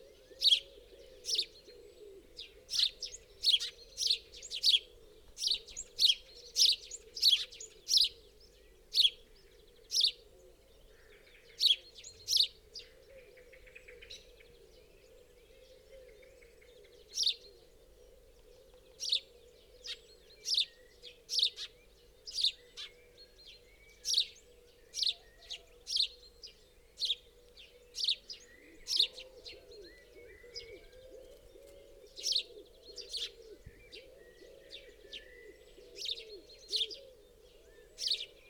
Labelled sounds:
House Sparrow (Passer domesticus)
- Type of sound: call